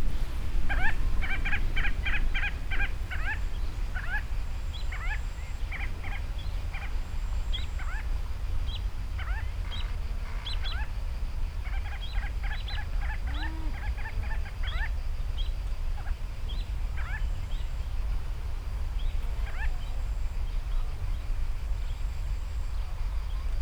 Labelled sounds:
Gull-billed Tern (Gelochelidon nilotica)
- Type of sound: flight call